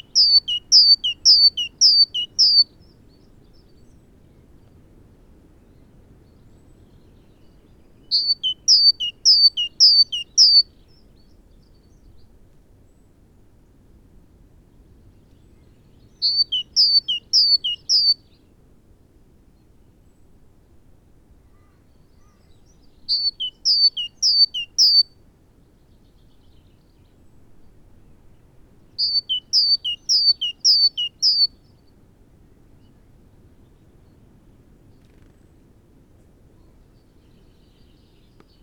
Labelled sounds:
Great Tit (Parus major)
- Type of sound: song